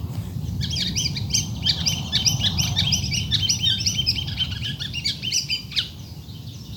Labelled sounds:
Bar-breasted Honeyeater (Ramsayornis fasciatus)
- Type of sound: song
- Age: adult
- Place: Muirhead, City of Darwin, Northern Territory, Australia
- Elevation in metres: 20
- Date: 2022-09-28 17:31